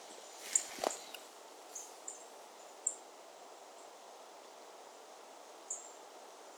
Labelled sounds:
Rustic Bunting (Emberiza rustica)
- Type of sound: call
- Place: Holmögadd, Västerbottens län, Sweden
- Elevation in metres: 0
- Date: 2018-09-09 12:00